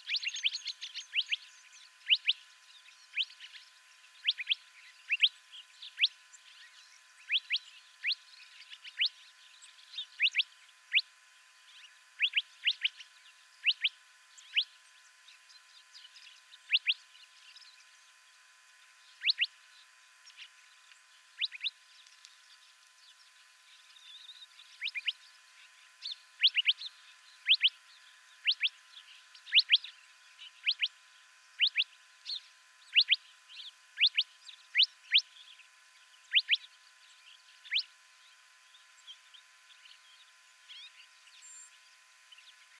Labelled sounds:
Curve-billed Thrasher (Toxostoma curvirostre)
- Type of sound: call